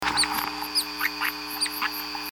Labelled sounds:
Long-trained Nightjar (Macropsalis forcipata)
- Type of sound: flight call
- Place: Parque Natural Augusto Rushi, São José dos Campos, SP, Brazil
- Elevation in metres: 750
- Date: 2021-08-23 18:30